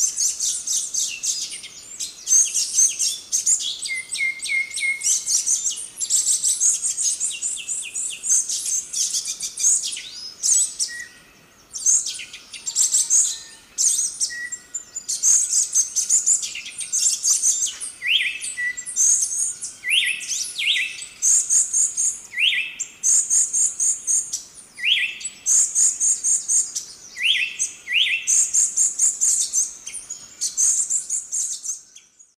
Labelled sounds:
Ochre-breasted Tanager (Chlorothraupis stolzmanni)
- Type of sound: dawn song